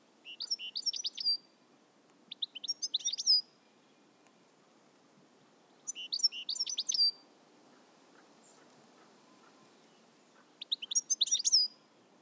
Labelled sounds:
European Goldfinch (Carduelis carduelis)
- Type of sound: song
- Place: Västra Ängsö, Västmanlands län, Sweden
- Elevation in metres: 10
- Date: 2016-06-11 13:20
- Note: A single bird in a tree top in the pasture close to the shore